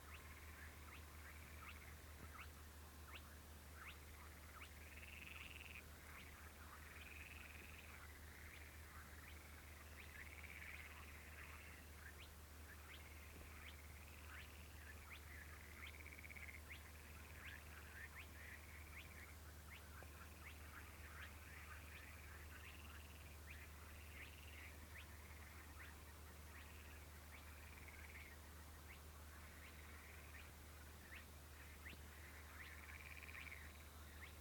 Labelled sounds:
Spotted Crake (Porzana porzana)
- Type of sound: song
- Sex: male
- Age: adult
- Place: Arrondissement d'Abbeville (near Noyelles-sur-Mer), Somme, Hauts-de-France, France
- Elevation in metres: 10
- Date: 2021-06-11 00:10